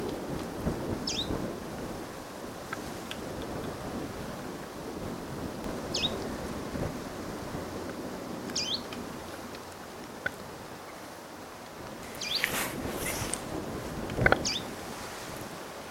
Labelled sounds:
Pallas's Leaf Warbler (Phylloscopus proregulus)
- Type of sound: call
- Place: Castricum, Castricum, Noord-Holland, Netherlands
- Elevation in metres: 0
- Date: 2017-11-12 12:00